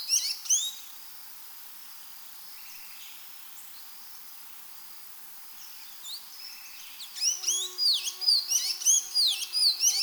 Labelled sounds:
Sayaca Tanager (Thraupis sayaca)
- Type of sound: song